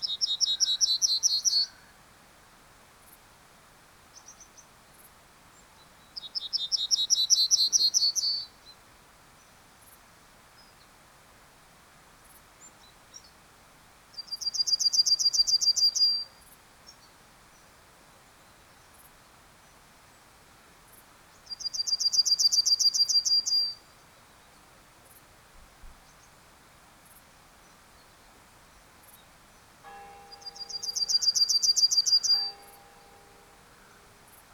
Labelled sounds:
Yellowhammer (Emberiza citrinella)
- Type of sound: song